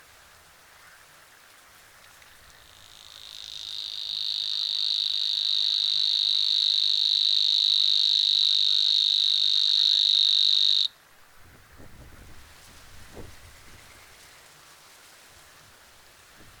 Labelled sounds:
Savi's Warbler (Locustella luscinioides)
- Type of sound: song
- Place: Carentan les Marais, Manche, Normandie, France
- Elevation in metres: 0
- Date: 2019-04-28 04:30